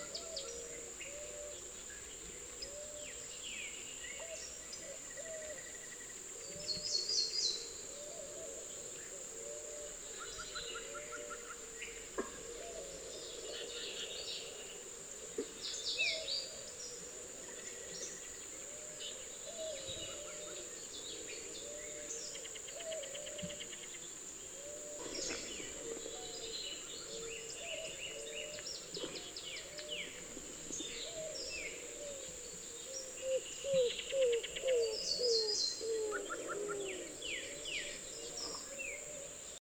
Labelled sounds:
Greater Roadrunner (Geococcyx californianus)
- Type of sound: song